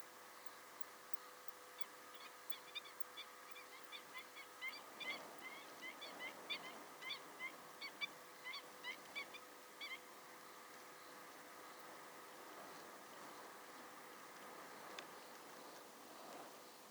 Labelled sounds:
Black-winged Stilt (Himantopus himantopus)
- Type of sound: nocturnal flight call
- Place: Stepnoy, Sozak, South Kazakhstan Province, Kazakhstan
- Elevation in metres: 260
- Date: 2022-05-06 01:39